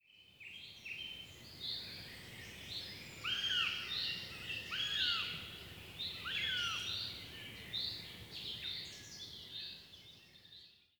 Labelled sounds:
Northern Goshawk (Accipiter gentilis)
- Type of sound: call
- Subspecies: gentilis
- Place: Naturpark Stromberg-Heuchelberg, Baden-Württemberg, Germany
- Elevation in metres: 400
- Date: 2020-05-17 07:23
- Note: Unattended recording from frequently used forest track in mixed forest. Equipment: Sony PCM-D100. Not exact location due to conservation. Extract of XC672071 Under the wings of Northern Goshawk - Soundscapes